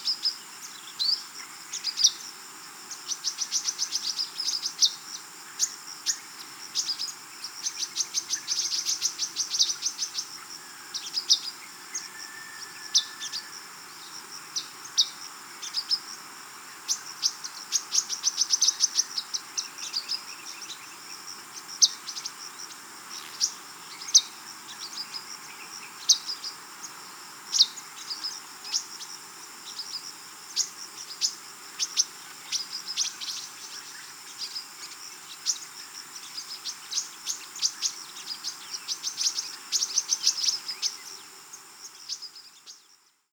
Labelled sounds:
Brown-throated Sunbird (Anthreptes malacensis)